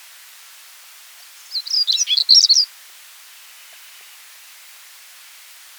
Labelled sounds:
European Stonechat (Saxicola rubicola)
- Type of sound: song
- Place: Montaud, Hérault, Occitanie, France
- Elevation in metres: 120
- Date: 2017-05-27 19:00